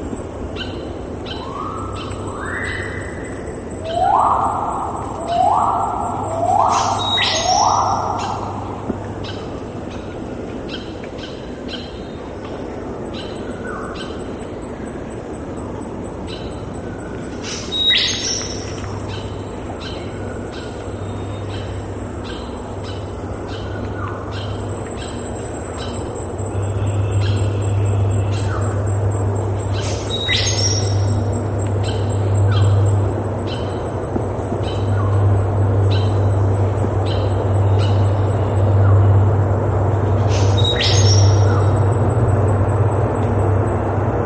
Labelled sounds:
White-bellied Thicket Fantail (Rhipidura leucothorax)
- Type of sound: song